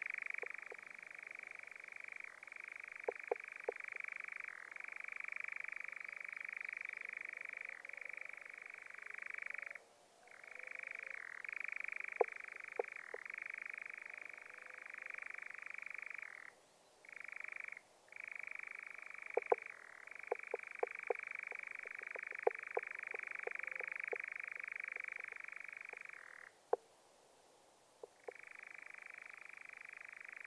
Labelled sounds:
European Nightjar (Caprimulgus europaeus)
- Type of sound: song